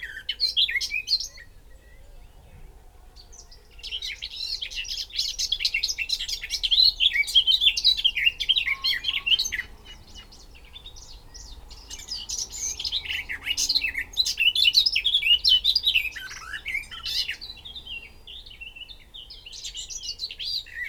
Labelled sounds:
Garden Warbler (Sylvia borin)
- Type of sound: song